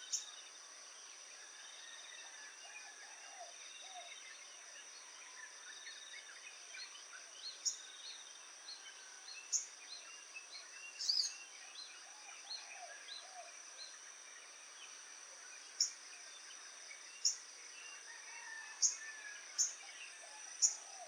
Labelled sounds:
Olive-backed Sunbird (Cinnyris jugularis)
- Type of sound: song